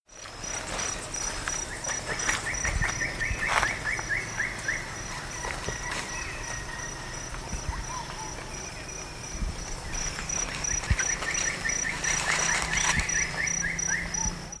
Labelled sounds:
Buff-throated Woodcreeper (Xiphorhynchus guttatus)
- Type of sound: song
- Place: La Escalera, Bolívar, Venezuela
- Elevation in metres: 1400
- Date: 2010-02-01 00:00